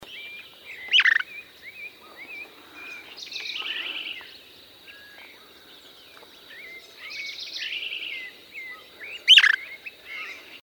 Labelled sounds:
Highland Elaenia (Elaenia obscura)
- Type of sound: ST2 call
- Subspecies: sordida
- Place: Tiradentes. Serra de São José, Brazil
- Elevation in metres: 1100
- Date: 2003-09-13 07:07